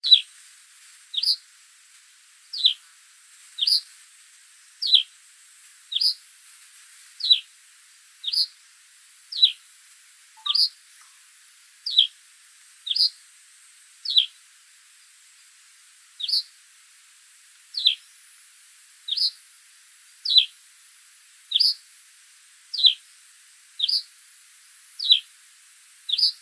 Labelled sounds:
Nicholson's Pipit (Anthus nicholsoni)
- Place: Sir Lowry's Pass, City of Cape Town (near Cape Town), City of Cape Town Metropolitan Municipality, Western Cape, South Africa
- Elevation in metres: 480
- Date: 2023-12-16 06:30